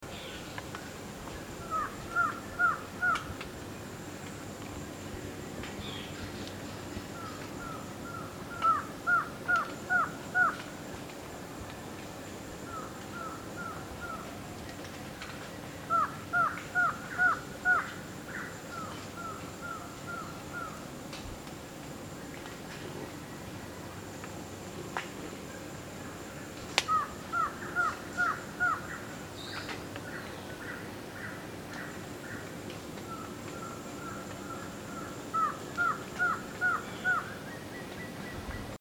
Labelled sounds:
White-shouldered Antshrike (Thamnophilus aethiops)
- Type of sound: song
- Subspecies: atriceps
- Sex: male
- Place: Pousada Jardim da Amazônia, Brazil
- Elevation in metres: 300
- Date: 2018-07-04 07:00